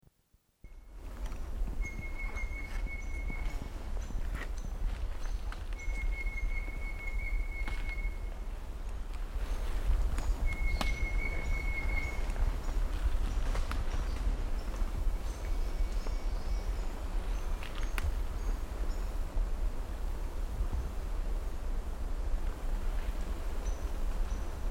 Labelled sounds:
Black-capped Robin (Heteromyias armiti)
- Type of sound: song
- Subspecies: rothschildi
- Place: "Ambua Lodge" area, Southern Highlands Province, Papua New Guinea
- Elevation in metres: 2300
- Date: 1996-08-11
- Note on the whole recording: Reference: NG4: 19:30-20:45